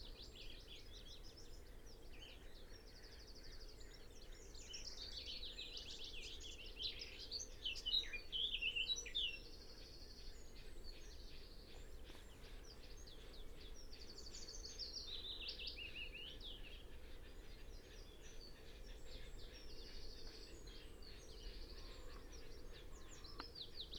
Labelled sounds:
Willow Warbler (Phylloscopus trochilus)
- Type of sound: song